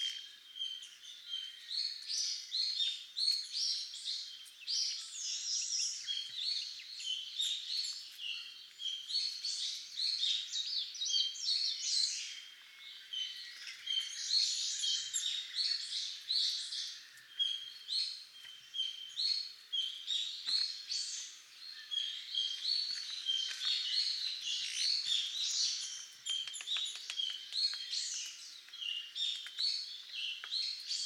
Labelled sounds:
Japanese Pygmy Woodpecker (Yungipicus kizuki)
- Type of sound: call